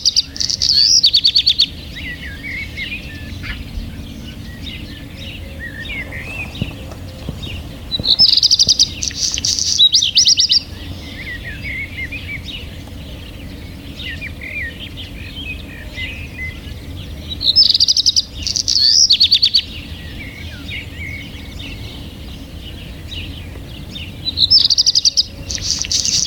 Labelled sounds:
Common Redstart (Phoenicurus phoenicurus)